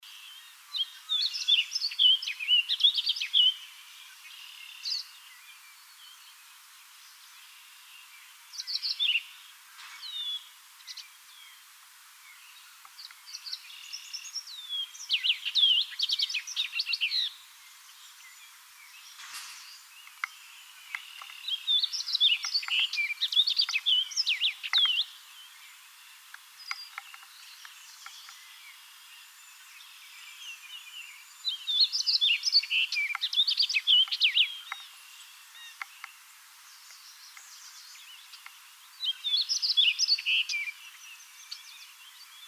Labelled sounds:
Orchard Oriole (Icterus spurius)
- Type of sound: song
- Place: Tawas Point, Michigan, United States
- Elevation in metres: 180
- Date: 2016-05-21